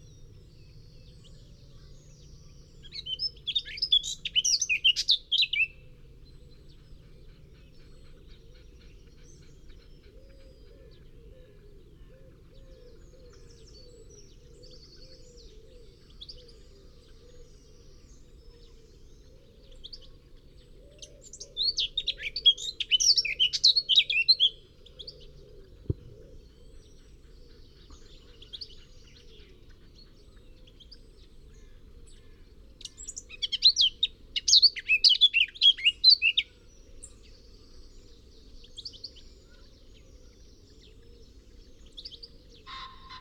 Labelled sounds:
Eurasian Blackcap (Sylvia atricapilla)
- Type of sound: song